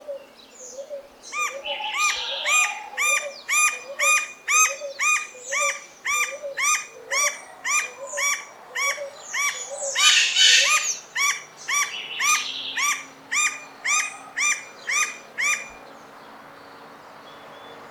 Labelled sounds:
Green-barred Woodpecker (Colaptes melanochloros)
- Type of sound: call, song
- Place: Brotas, Brotas, São Paulo, Brazil
- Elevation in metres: 650
- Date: 2019-02-17 07:00